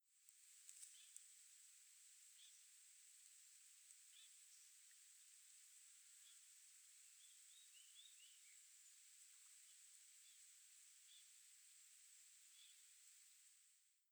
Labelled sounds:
Eurasian Blackcap (Sylvia atricapilla)
- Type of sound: song
- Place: Padule di Fucecchio, Italy
- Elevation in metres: 20
- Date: 2023-07-27 11:00
- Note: After 6 seconds you can hear the song I'm referring to. Sounds familiar somehow, but can't figure it out yet. Before and after there is a call that I think belongs to Eurasian Reed Warbler. Modified with high pass filter. Edit: Italian validator uncovered it as subsong